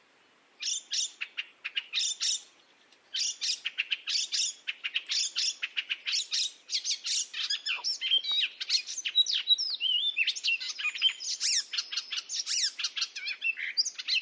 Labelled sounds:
Icterine Warbler (Hippolais icterina)
- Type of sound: song